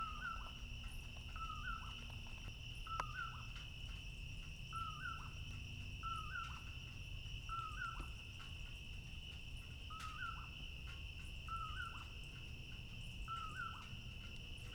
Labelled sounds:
Common Poorwill (Phalaenoptilus nuttallii)
- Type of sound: song
- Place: Road to Ramsey Canyon, Hereford, Cochise County, Arizona, United States
- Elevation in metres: 1600
- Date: 2018-08-18 19:30